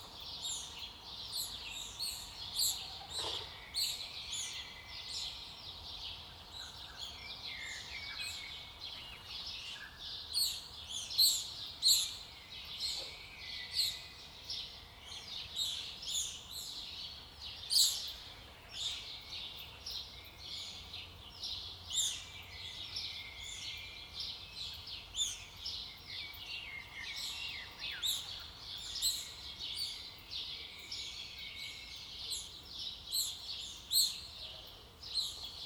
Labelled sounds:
Pallid Swift (Apus pallidus)